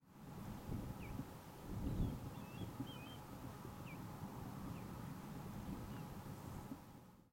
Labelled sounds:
Western Osprey (Pandion haliaetus)
- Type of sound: call, flight call
- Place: Montargil, Ponte de Sor, Portalegre, Portugal
- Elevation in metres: 80
- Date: 2021-10-01 14:30